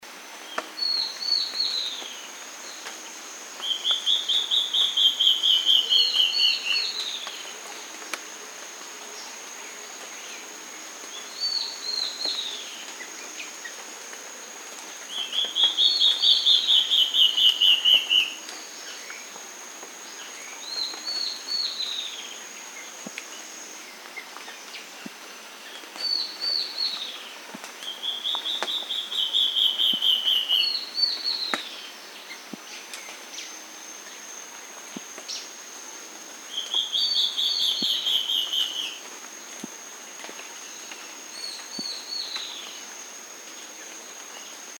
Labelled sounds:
Dot-winged Antwren (Microrhopias quixensis)
- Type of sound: song
- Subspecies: quixensis
- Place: Shiripuno Amazon Lodge, Huaorani reserve, border of Orellana and Pastaza, Ecuador
- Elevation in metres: 320
- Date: 2008-02-14 09:14